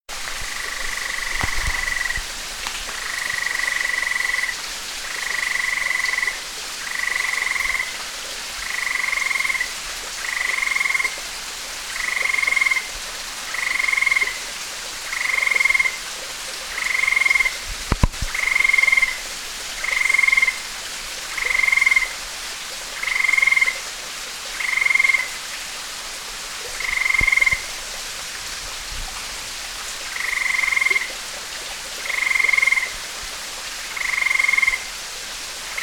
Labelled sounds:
Stiles's Tapaculo (Scytalopus stilesi)
- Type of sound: song
- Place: La Romera near Medellin, Antioquia, Colombia
- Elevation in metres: 1900
- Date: 2019-12-30 16:00